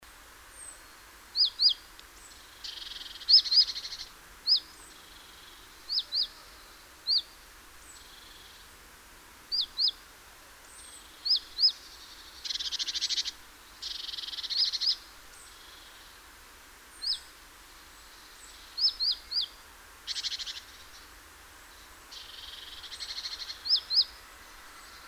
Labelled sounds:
Great Tit (Parus major)
- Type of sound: call
- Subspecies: major
- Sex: male
- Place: Warszawa (near Warsaw), Warszawa, Masovian Voivodeship, Poland
- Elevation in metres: 70
- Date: 2013-02-26 15:20
- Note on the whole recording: Russian type